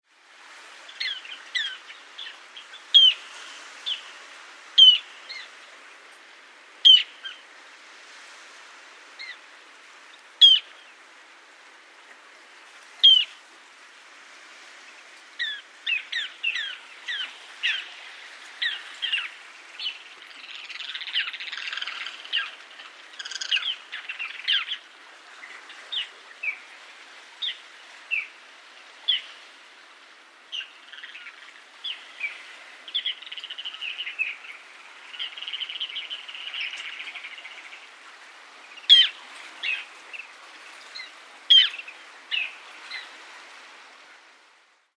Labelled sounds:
Ruddy Turnstone (Arenaria interpres)
- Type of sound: call
- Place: Buitenhaven Scheveningen, Den Haag, ZH, Netherlands
- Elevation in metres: 1
- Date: 2012-08-23 20:00
- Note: Various calls. Group of c. 30 on breakwater. [52.101, 4.254]